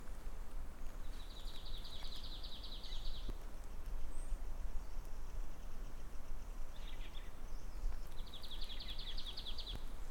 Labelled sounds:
Hume's Treecreeper (Certhia manipurensis)
- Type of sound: song
- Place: Doi Ang Khang, North Western Thailand, Thailand
- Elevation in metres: 1400
- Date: 2023-11-07 13:00